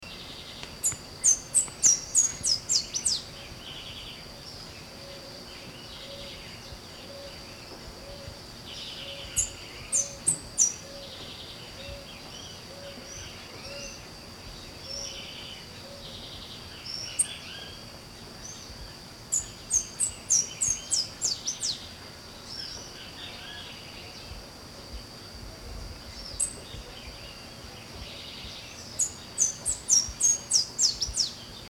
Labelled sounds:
Orange-headed Tanager (Thlypopsis sordida)
- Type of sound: song
- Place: União dos Palmares, Alagoas, Brazil
- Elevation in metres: 175
- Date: 2006-08-22 06:40